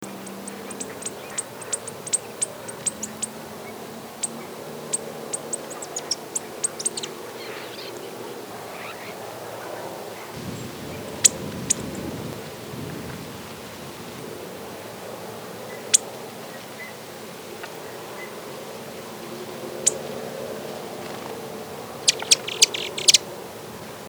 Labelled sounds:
Shrike-like Tanager (Neothraupis fasciata)
- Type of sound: call
- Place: Emas National Park, Goias state, Brazil
- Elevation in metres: 849
- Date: 2009-07-11